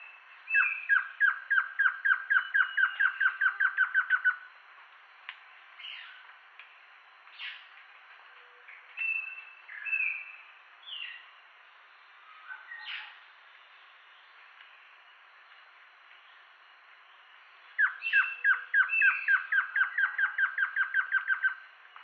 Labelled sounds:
Black Antshrike (Thamnophilus nigriceps)
- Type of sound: song
- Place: El Paujil ProAves Reserve, Santander, Colombia
- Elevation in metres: 190
- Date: 2016-12-27 09:00